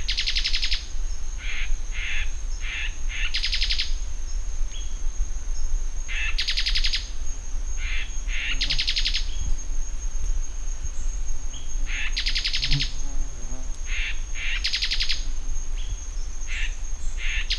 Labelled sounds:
Cinereous Antshrike (Thamnomanes caesius)
- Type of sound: call